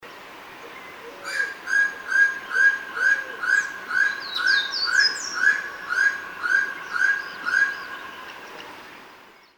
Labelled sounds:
Slaty-breasted Wood Rail (Aramides saracura)
- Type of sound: call
- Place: Parque do Zizo, Sao Paulo state, Brazil
- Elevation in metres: 650
- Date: 2006-11-06 05:58